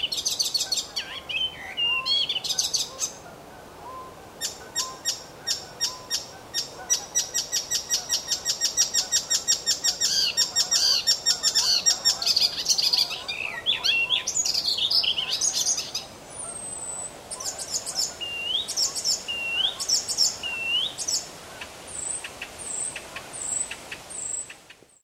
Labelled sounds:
Icterine Warbler (Hippolais icterina)
- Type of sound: song